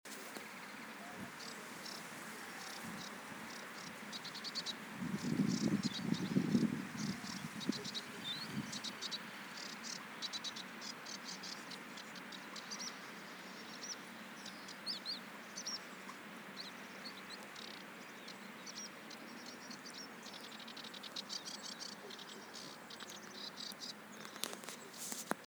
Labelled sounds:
Sedge Warbler (Acrocephalus schoenobaenus)
- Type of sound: song
- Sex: male
- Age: adult
- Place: Vallès Oriental (near Llerona), Barcelona, Catalunya, Spain
- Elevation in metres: 190
- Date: 2021-04-13 09:00